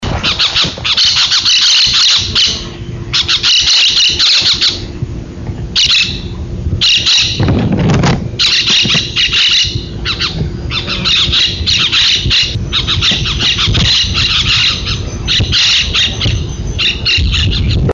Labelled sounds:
Grey-cheeked Parakeet (Brotogeris pyrrhoptera)
- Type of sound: flight call
- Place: Campo Verde, Peru
- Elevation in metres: 800
- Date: 2007-12-14 09:30